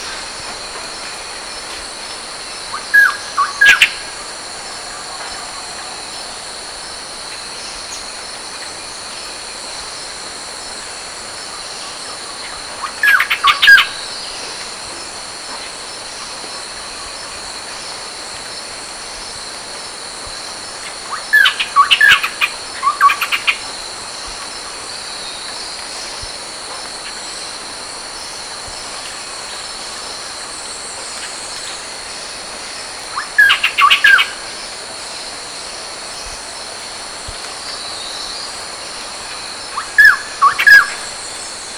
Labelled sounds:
Bold-striped Tit-Babbler (Mixornis bornensis)
- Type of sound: call, song
- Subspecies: bornensis
- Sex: female, male
- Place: Borneo Rainforest Lodge, Danum Valley, Sabah, Borneo, Malaysia
- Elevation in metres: 150
- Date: 2010-07-22 10:00
- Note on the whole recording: 5 individuals together